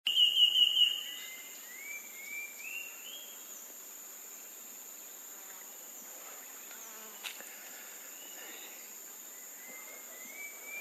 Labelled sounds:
Yellow-throated Cuckoo (Chrysococcyx flavigularis)